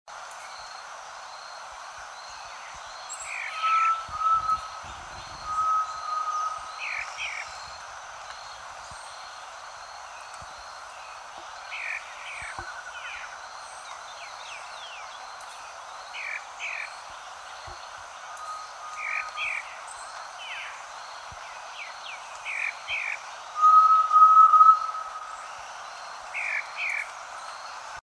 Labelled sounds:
Red-legged Tinamou (Crypturellus erythropus)
- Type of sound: song
- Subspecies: erythropus
- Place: Represa El Guamo, Monagas, Venezuela
- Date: 1994-08-06
- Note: ID certainty 100%. (Archiv. tape 9 side A track 42 seq. A)